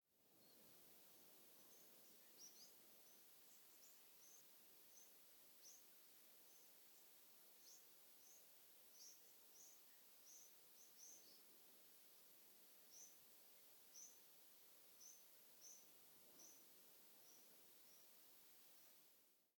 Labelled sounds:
European Rock Pipit (Anthus petrosus)
- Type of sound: flight call
- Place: Hernar, Øygarden, Vestland, Norway
- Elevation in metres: 10
- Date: 2020-10-15 11:25
- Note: Three birds migrating